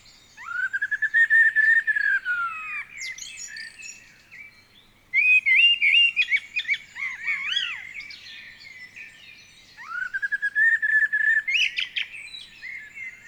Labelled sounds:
Common Blackbird (Turdus merula)